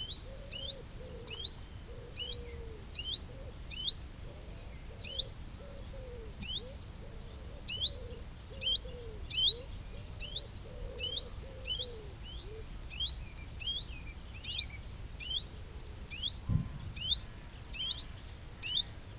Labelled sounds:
Common Chiffchaff (Phylloscopus collybita)
- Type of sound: call